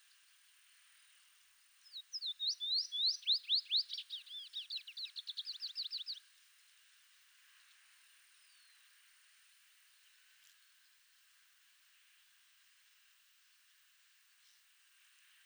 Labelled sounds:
Cinnamon-rumped Seedeater (Sporophila torqueola)
- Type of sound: song